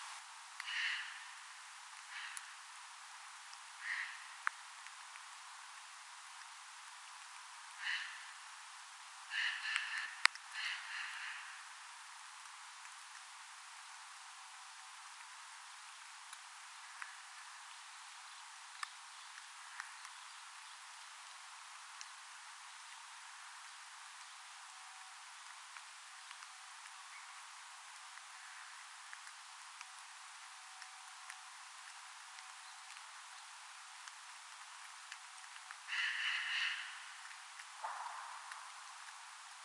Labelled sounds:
Eurasian Jay (Garrulus glandarius)
- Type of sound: call
- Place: Augsburg, Haunstetten-Ost, Siebentischwald, Germany
- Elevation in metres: 500
- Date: 2016-01-01 08:30
- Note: "Rätschen" - in mixed forest -- sound was trapped